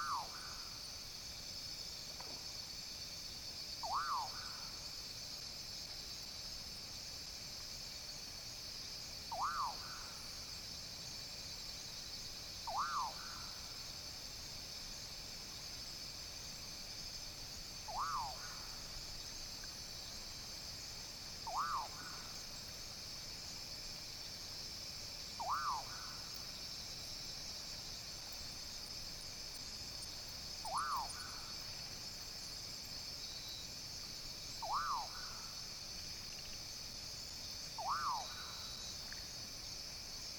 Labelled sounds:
Pauraque (Nyctidromus albicollis)